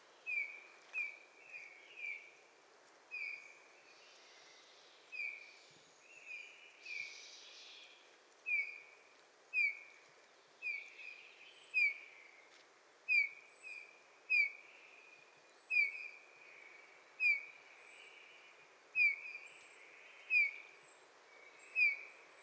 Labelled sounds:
Eurasian Bullfinch (Pyrrhula pyrrhula)
- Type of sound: call, song
- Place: Grande-Rivière Château, Jura, Bourgogne-Franche-Comté, France
- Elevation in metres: 1100
- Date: 2021-04-05 07:00